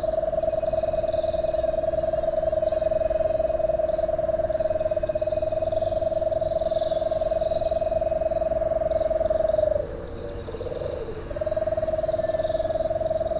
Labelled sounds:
Lesser Nighthawk (Chordeiles acutipennis)
- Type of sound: song